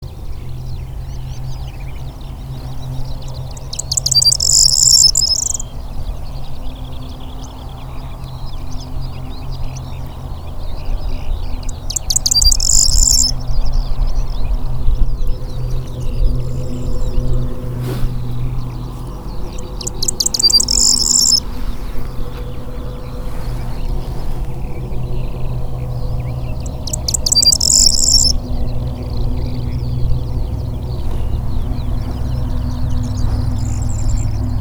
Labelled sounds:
Corn Bunting (Emberiza calandra)
- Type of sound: song
- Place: Dubovka, Dubovskiy rayon, Volgogradskaya oblast', Russian Federation
- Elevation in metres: 60
- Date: 2017-04-17 04:30